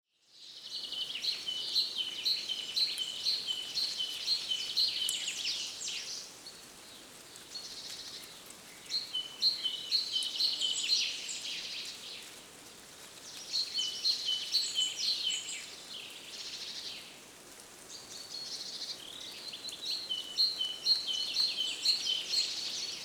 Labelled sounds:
Great Tit (Parus major)
- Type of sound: song
- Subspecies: intermedius
- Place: Darkesh, Maneh Va Samalqan, North Khorasan Province, Iran
- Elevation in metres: 1600
- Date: 2022-04-30 11:00